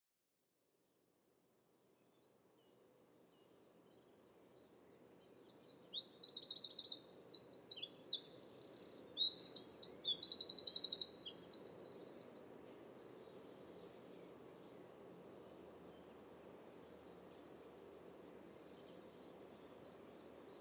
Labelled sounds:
Eurasian Wren (Troglodytes troglodytes)
- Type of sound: song
- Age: adult
- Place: Pont-audemer : Gémalto (La Véronne) (near Pont-Audemer), Eure, Normandy, France
- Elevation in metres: 10
- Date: 2024-04-20 08:20